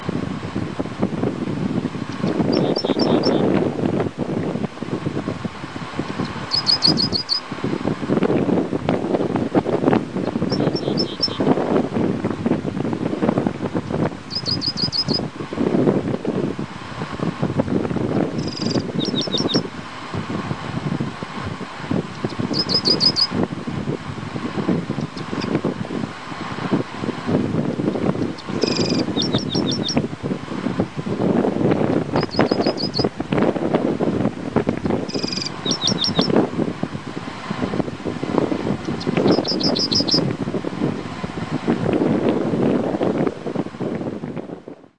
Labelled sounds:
Grass Wren (Cistothorus platensis)
- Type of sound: song
- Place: Near Cassino seaside resort, Rio Grande, Rio Grande do Sul, Brazil
- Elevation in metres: 3
- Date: 2003-11-20 10:00
- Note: In Juncus and Androtrichum swale behind frontal dunes